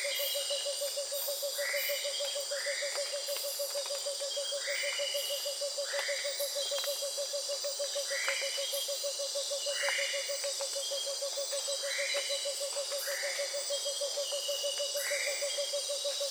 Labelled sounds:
Tawny-bellied Screech Owl (Megascops watsonii)
- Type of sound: song